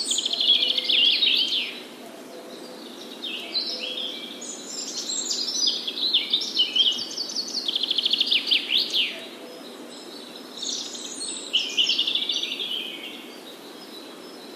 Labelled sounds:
European Robin (Erithacus rubecula)
- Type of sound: song